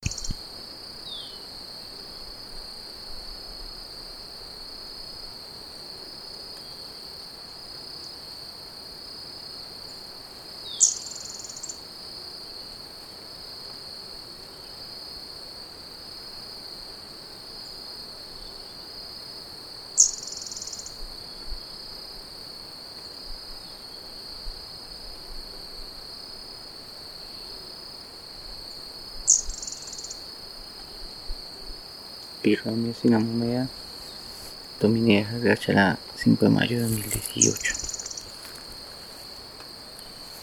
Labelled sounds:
Cinnamon Flycatcher (Pyrrhomyias cinnamomeus)
- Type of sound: song
- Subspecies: pyrrhopterus
- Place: Gachalá, Cundinamarca, Colombia
- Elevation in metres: 2100
- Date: 2018-05-05 16:22